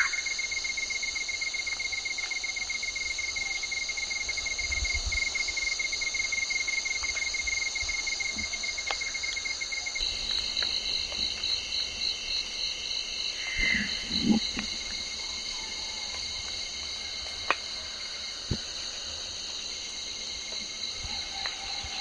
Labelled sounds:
Sulawesi Masked Owl (Tyto rosenbergii)
- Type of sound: call